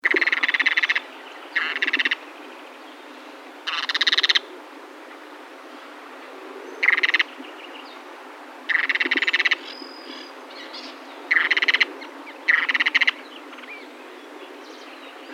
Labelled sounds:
Chotoy Spinetail (Schoeniophylax phryganophilus)
- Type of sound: call
- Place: Santana do Riacho, Minas Gerais, Brazil
- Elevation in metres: 800
- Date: 2013-12-21 09:00